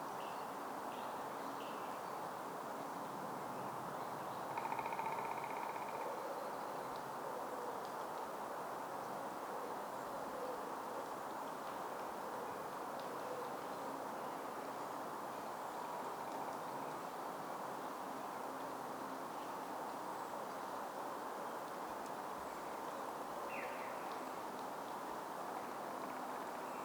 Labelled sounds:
Black Woodpecker (Dryocopus martius)